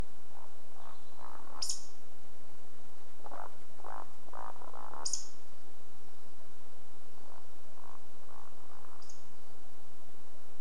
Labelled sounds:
Eurasian Woodcock (Scolopax rusticola)
- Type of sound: roding
- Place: Issogne, Valle d'Aosta, Valle d'Aosta, Italy
- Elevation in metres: 1903
- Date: 2020-05-21 04:58
- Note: Recorded using Wildlife Acoustic Song Meter Mini